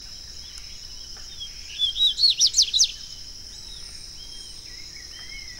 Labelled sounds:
Yellow-bellied Seedeater (Sporophila nigricollis)
- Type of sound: song
- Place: Carajás, Aguas Claras area, Pará, Brazil
- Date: 2005-01-21 07:00
- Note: ID certainty 100%. (Archiv. tape 357 side A track 20 seq. A)